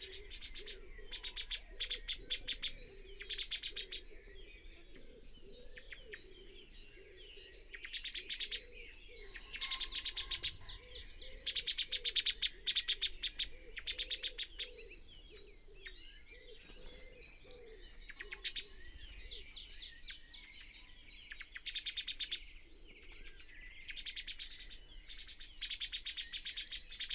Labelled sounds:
Common Blackbird (Turdus merula)
- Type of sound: alarm call, call
- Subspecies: merula
- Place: Ryedale District, (near West Lutton), North Yorkshire, England, United Kingdom
- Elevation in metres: 100
- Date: 2019-04-11 05:55